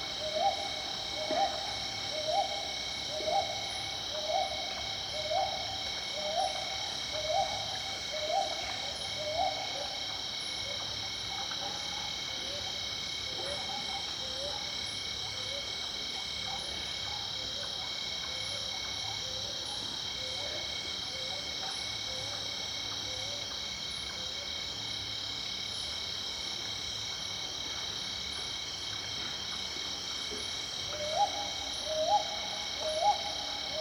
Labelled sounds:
Brown Hawk-Owl (Ninox scutulata)
- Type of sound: song